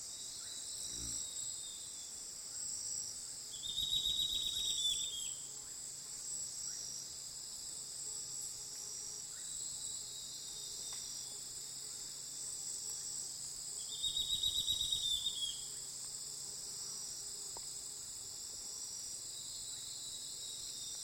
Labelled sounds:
Ferruginous-backed Antbird (Myrmoderus ferrugineus)
- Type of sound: song
- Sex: female
- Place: Saul, St Laurent Du Maroni, French Guiana
- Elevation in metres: 210
- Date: 2012-09-16 12:19
- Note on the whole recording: Distance to mic. 5m. Song of female from ground after playback, same individual as recorded at 12:07